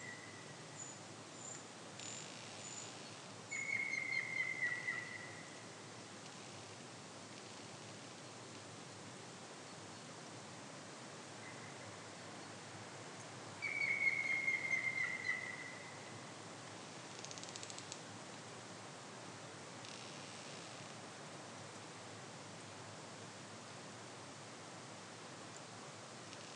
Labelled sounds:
Grey-headed Woodpecker (Picus canus)
- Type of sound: song